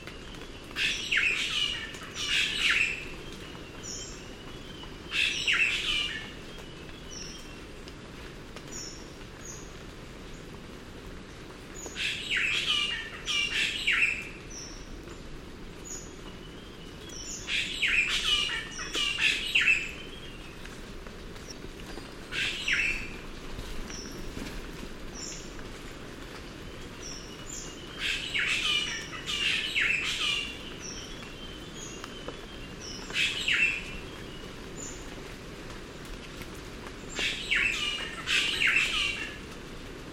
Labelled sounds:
Malia (Malia grata)
- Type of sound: call
- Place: Gunung Ambang, Sulawesi, Indonesia
- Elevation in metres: 1300
- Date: 2017-08-03 07:30